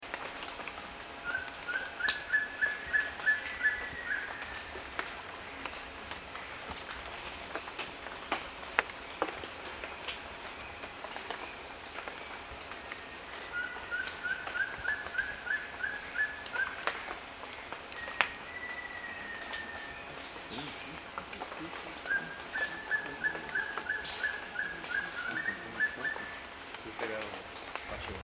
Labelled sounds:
Wing-barred Piprites (Piprites chloris)
- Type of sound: song
- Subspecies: boliviana
- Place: Rio Chandless - Parque Estadual Chandless, Manoel Urbano - Acre, Brazil
- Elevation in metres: 180
- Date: 2019-05-07 07:00